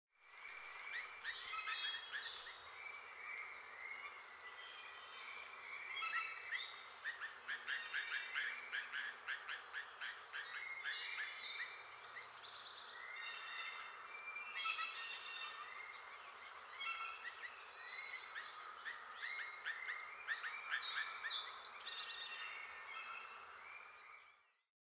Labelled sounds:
Blue Jay (Cyanocitta cristata)
- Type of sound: call
- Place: Laudholm Farms, Wells, Maine, United States
- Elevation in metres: 10
- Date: 2012-05-18 08:13